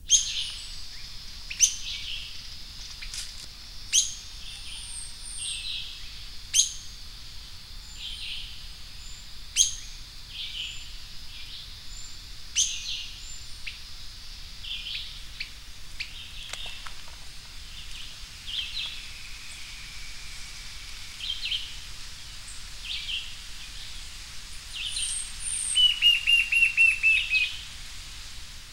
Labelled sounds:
Fringe-backed Fire-eye (Pyriglena atra)
- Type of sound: call
- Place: Crasto forest, Sergipe, Brazil
- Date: 2004-02-02 16:00
- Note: ID certainty 100%. (Archiv. tape 305 side B track 24 seq. A)